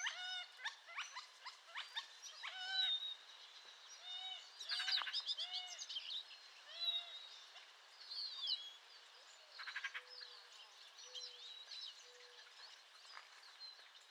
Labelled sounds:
Curve-billed Thrasher (Toxostoma curvirostre)
- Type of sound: begging call